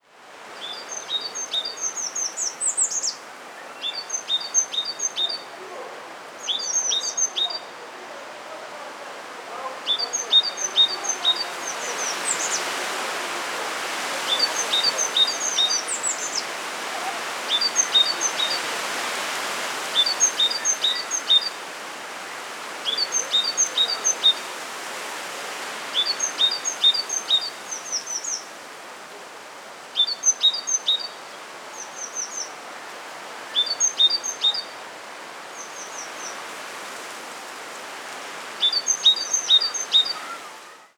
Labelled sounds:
Great Tit (Parus major)
- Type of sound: song
- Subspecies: excelsus
- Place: Centre de Camping, Ain Soltane, Ghardimaou, Gouvernorat de Jendouba, Tunisia
- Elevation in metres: 750
- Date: 2016-02-23 10:15